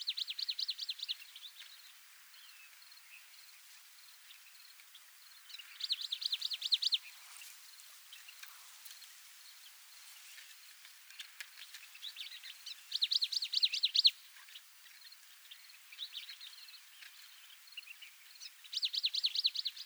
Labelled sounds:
Canyon Towhee (Melozone fusca)
- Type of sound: song